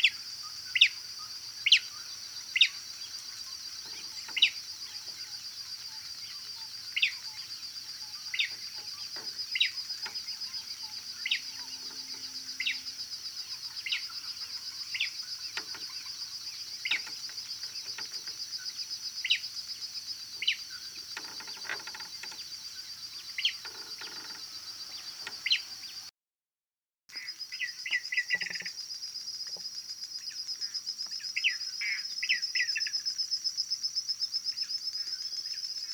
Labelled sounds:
Many-colored Rush Tyrant (Tachuris rubrigastra)